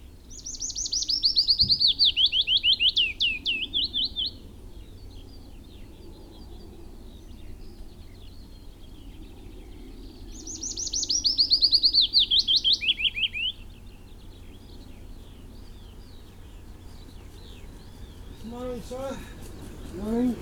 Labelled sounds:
Willow Warbler (Phylloscopus trochilus)
- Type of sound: song